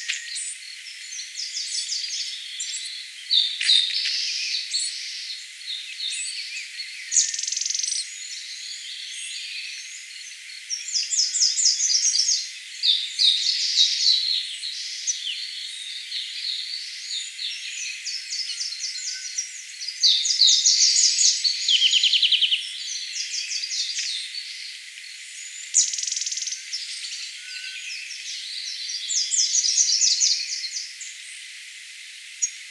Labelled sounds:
Streak-headed Antbird (Drymophila striaticeps)
- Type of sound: song